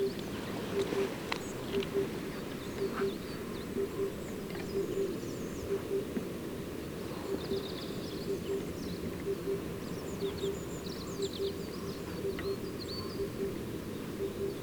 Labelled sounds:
Oriental Cuckoo (Cuculus optatus)
- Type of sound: song
- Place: Baikal Ringing Station, Tankhoy, Irkutsk, Russian Federation
- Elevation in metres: 440
- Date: 2018-05-23 08:12